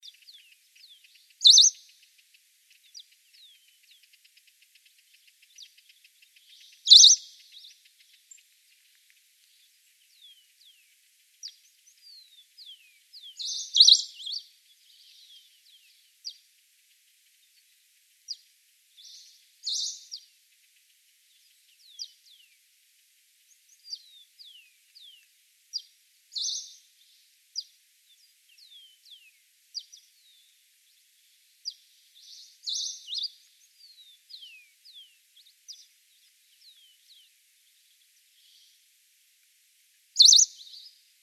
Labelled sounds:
Andean Tinamou (Nothoprocta pentlandii)
- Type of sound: song
- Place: Lomas de Lachay, Lima, Peru
- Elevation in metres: 150
- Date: 2015-06-01 08:00